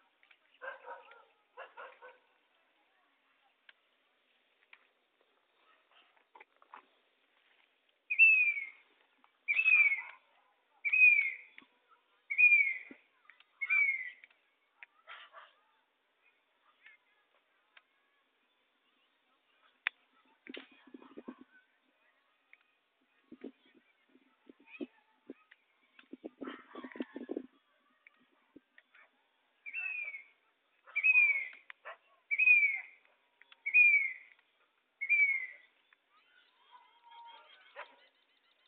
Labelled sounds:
Grey-bellied Cuckoo (Cacomantis passerinus)
- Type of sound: call